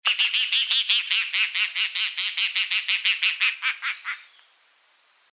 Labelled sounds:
Broad-billed Roller (Eurystomus glaucurus)
- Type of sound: call
- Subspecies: glaucurus
- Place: Ampijoroa Station, Ankarafonsika NP, Mahajanga Prov., Madagascar
- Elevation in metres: 120
- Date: 2010-11-21 7:32